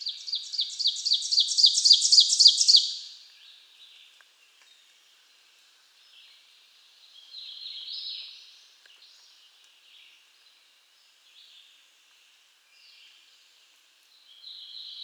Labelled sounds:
Ovenbird (Seiurus aurocapilla)
- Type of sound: song